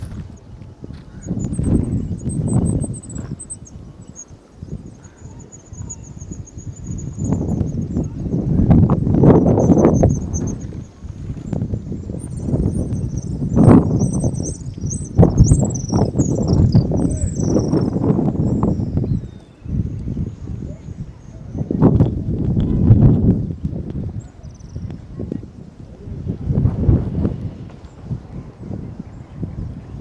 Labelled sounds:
Little Swift (Apus affinis)
- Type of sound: masl approx uncertain
- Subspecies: aerobates
- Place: Ankobra Bridge, Ghana
- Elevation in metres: 5
- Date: 2021-11-07 15:30